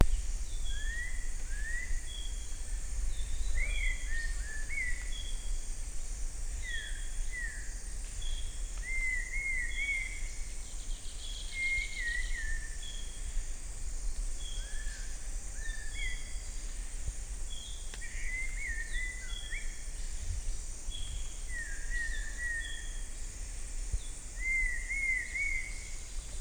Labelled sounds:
Rufous-tailed Shama (Copsychus pyrropygus)
- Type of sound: song
- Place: Tawau Hills Park, Sabah, Malaysia
- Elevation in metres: 467
- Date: 2011-04-15 07:30